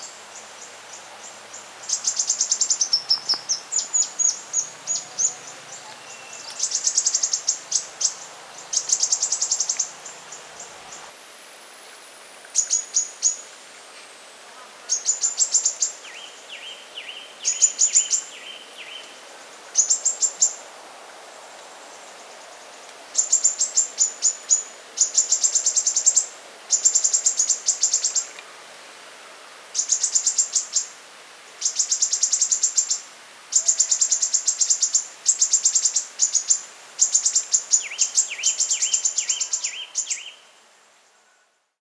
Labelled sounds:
Mrs. Gould's Sunbird (Aethopyga gouldiae)
- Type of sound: call